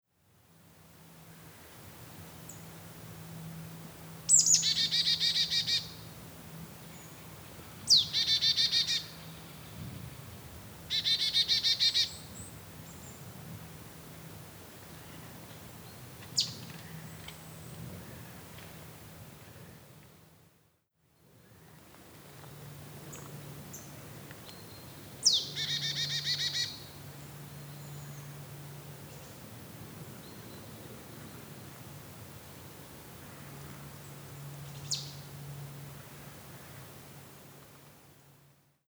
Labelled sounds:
Marsh Tit (Poecile palustris)
- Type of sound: alarm call, call
- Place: Naturpark Stromberg-Heuchelberg, Baden-Württemberg, Germany
- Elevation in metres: 400
- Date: 2015-09-25
- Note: Foraging low over ground. Calls probably reaction to my presence. Late afternoon in deciduous forest